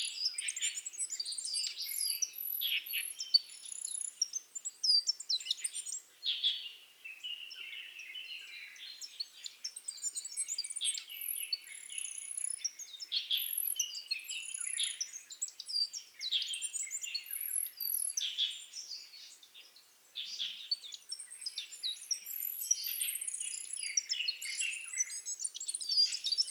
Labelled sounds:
Yellow-bellied Tit (Pardaliparus venustulus)